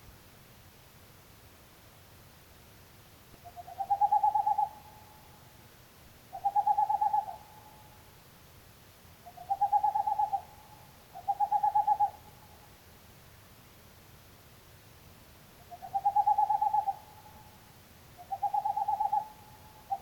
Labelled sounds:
Boreal Owl (Aegolius funereus)
- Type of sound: song